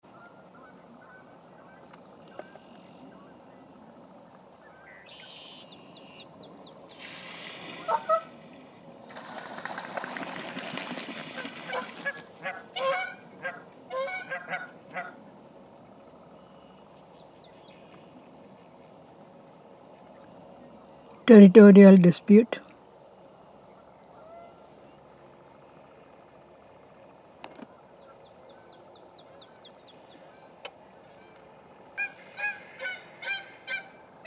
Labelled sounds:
Canada Goose (Branta canadensis)
- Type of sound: alarm call
- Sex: male
- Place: Tyre (near Seneca Falls), Seneca County, New York, United States
- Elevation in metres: 120
- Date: 2020-04-08 10:30
- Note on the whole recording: One of the male flew to the edge of his territory to chase away the intruding male, while the female was sitting on the eggs